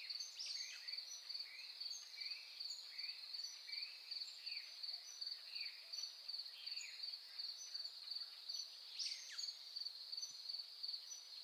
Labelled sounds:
Sulphur-bellied Flycatcher (Myiodynastes luteiventris)
- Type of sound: dawn song